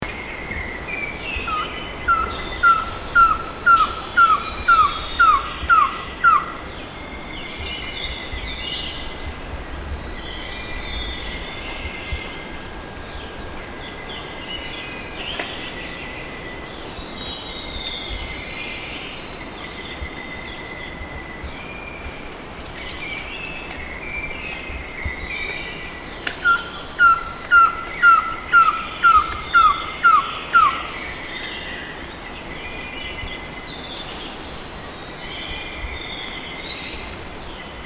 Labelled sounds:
Red-headed Trogon (Harpactes erythrocephalus)
- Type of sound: song
- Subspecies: chaseni
- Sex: male
- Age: adult
- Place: Telecom loop. Fraser's Hill (Bukit Fraser), Pahang, Malaysia
- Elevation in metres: 1300
- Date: 2022-06-03 07:00